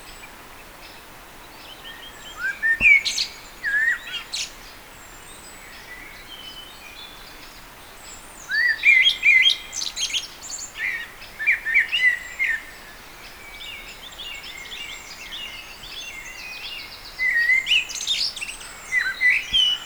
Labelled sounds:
Common Blackbird (Turdus merula)
- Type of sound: song